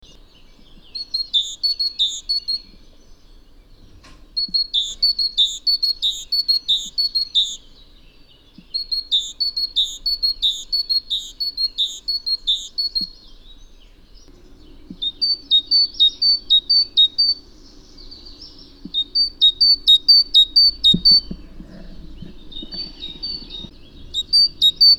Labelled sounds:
Great Tit (Parus major)
- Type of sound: song
- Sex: male
- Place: Saint-Bauzille-de-Putois, Hérault, Languedoc-Roussillon Midi-Pyrénées, France
- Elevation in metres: 130
- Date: 2016-05-10 07:00
- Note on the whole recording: Recorded with Tascam DR05 and amplified parabole Wildtronics, mono model Habitat : edge in habitations - Haie de tuya près du gîte la Filature Three diferent calls of the same male - Trois chants différents du même mâle